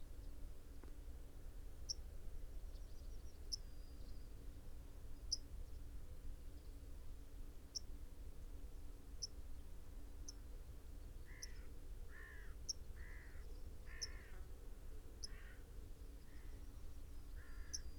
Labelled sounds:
Corn Bunting (Emberiza calandra)
- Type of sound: call
- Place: Ryedale District (near West Lutton), North Yorkshire, England, United Kingdom
- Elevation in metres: 90
- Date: 2018-08-03 06:41